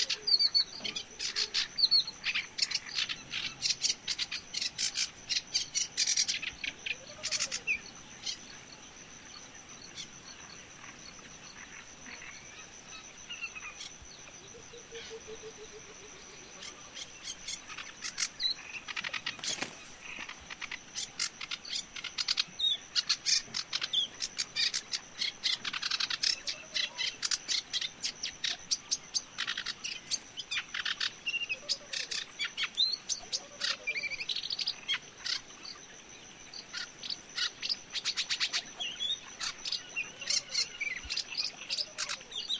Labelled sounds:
Sedge Warbler (Acrocephalus schoenobaenus)
- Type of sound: song